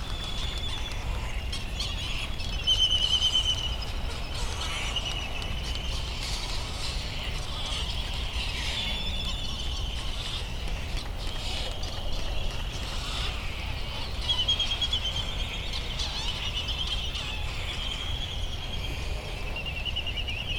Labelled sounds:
Laysan Albatross (Phoebastria immutabilis)